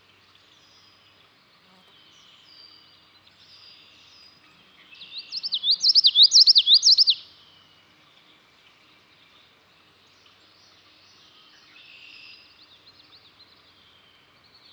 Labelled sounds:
Common Yellowthroat (Geothlypis trichas)
- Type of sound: song